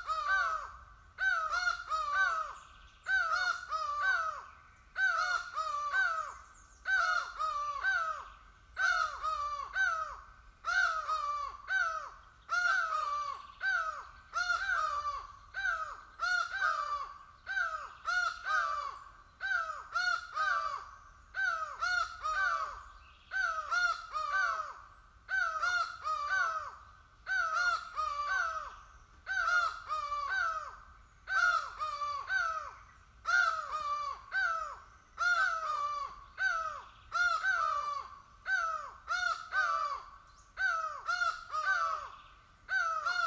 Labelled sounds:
Laughing Falcon (Herpetotheres cachinnans)
- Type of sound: duet